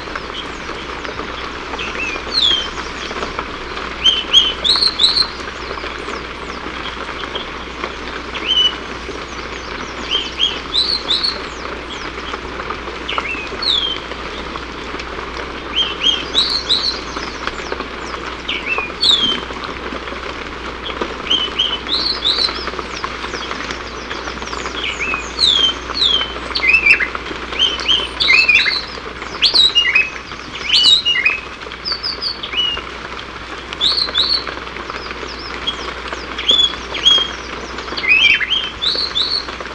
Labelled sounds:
Orange-bellied Euphonia (Euphonia xanthogaster)
- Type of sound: dawn song